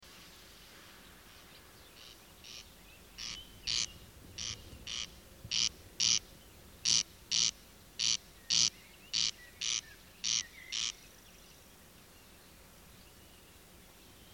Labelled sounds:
Corn Crake (Crex crex)
- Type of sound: Song
- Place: Andersvedjedjupet, Uppland, Sweden
- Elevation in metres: 0
- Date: 2008-06-16 7:00